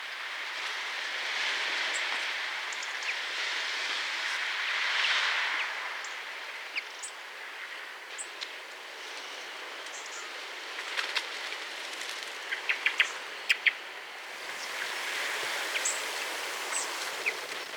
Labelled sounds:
Little Bunting (Emberiza pusilla)
- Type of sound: call, flight call
- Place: Ouessant, Finistère, Bretagne, France
- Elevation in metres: 10
- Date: 2017-11-03 13:00